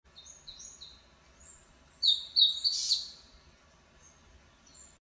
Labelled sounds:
Streak-headed Antbird (Drymophila striaticeps)
- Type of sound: song
- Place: Huila: Finca Merenberg, Colombia
- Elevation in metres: 2300
- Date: 2017-09-03 15:30